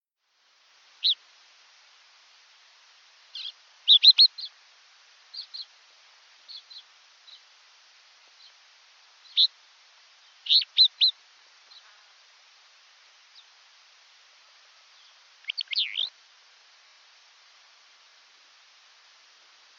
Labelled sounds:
Rudd's Lark (Heteromirafra ruddi)
- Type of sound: alarm call, song
- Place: Memel district, Free State, South Africa
- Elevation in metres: 2000
- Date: 1994-11-01 08:30